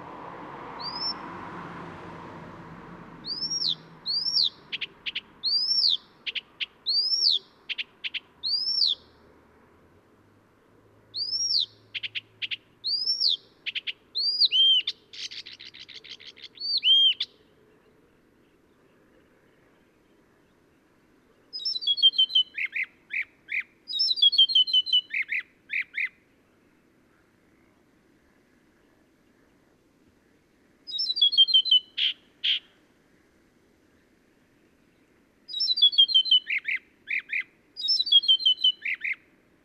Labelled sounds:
Blyth's Reed Warbler (Acrocephalus dumetorum)
- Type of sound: song